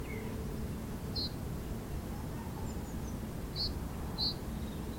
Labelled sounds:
Common Reed Bunting (Emberiza schoeniclus)
- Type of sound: flight call
- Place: Tessenderlo, Limburg, Vlaanderen, Belgium
- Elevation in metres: 30
- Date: 2017-10-13